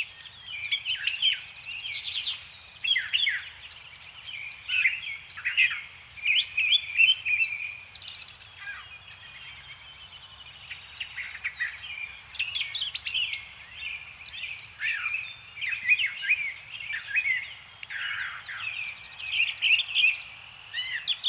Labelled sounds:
Brown Thrasher (Toxostoma rufum)
- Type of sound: song